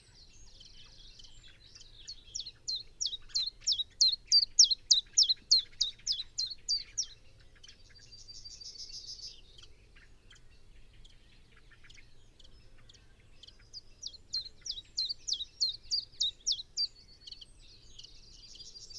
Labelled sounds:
Common Chiffchaff (Phylloscopus collybita)
- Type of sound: song